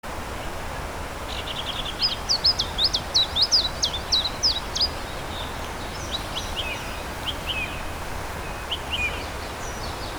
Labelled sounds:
Common Chiffchaff (Phylloscopus collybita)
- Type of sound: song
- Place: Beloretskiy rayon, Respublika Bashkortostan, Russian Federation
- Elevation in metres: 500
- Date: 2016-05-07 06:30
- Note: Hybrid Ph.tristis x Ph. collybita